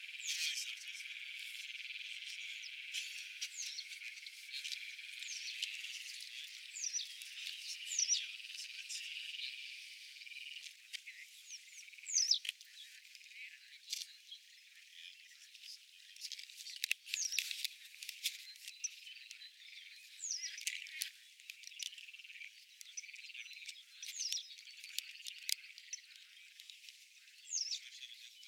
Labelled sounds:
Citrine Wagtail (Motacilla citreola)
- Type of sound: call